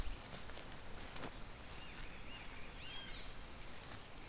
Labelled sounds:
Araucaria Tit-Spinetail (Leptasthenura setaria)
- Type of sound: song
- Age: adult
- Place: Bocaina de Minas, Minas Gerais, Brazil
- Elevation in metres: 1100
- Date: 2023-07-14 07:00